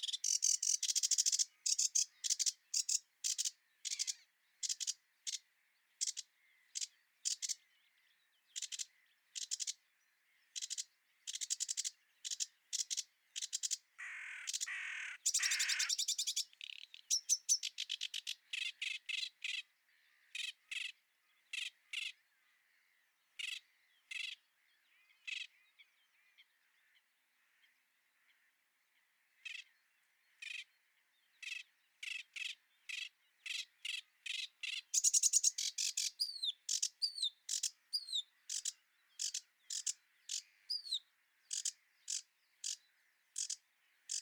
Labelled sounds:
Sedge Warbler (Acrocephalus schoenobaenus)
- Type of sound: song